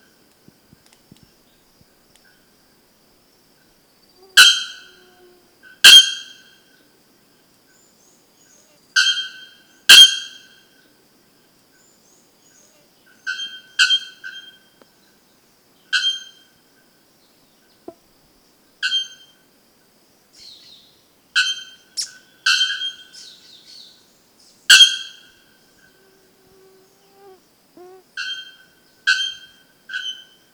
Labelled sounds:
Bare-throated Bellbird (Procnias nudicollis)